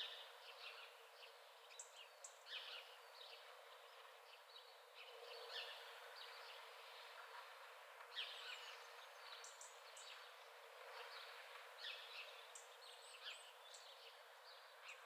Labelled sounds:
House Sparrow (Passer domesticus)
- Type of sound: call